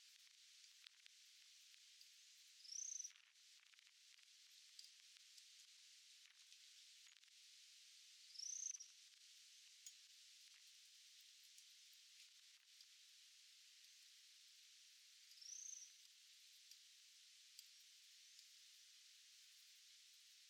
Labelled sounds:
Tropical Kingbird (Tyrannus melancholicus)
- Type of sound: song
- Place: Parque Ecologico do Tiete, Guarulhos, São Paulo, Brazil
- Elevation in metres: 750
- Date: 2016-11-10 14:00
- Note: Singing from top of a very tall tree at the edge of forest habitat. Recording filtered for clarity